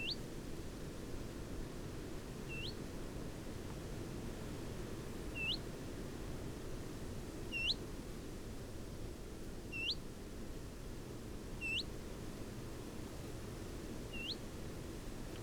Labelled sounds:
Willow Warbler (Phylloscopus trochilus)
- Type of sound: call